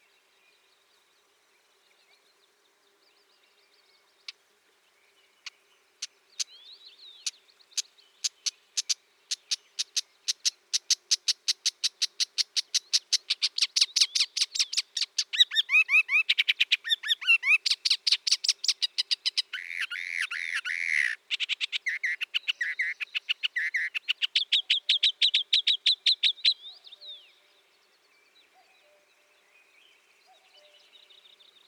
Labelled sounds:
Thick-billed Warbler (Arundinax aedon)
- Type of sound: song